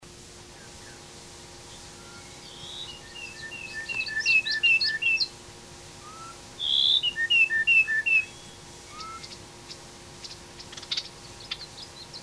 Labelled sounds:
Peruvian Wren (Cinnycerthia peruana)
- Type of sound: song and calls of group
- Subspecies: peruana
- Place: Paty Trail, Huanuco, Peru
- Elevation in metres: 2400
- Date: 1983-08-09